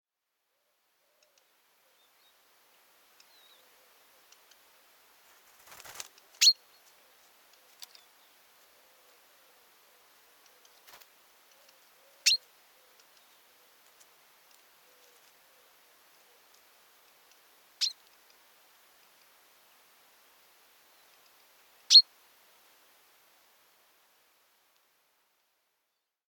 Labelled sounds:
Common Chaffinch (Fringilla coelebs)
- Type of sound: call
- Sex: female
- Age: adult
- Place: Valle del Guadiato (near Villaviciosa de Córdoba), Córdoba, Andalucía, Spain
- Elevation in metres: 320
- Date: 2023-12-20
- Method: in the hand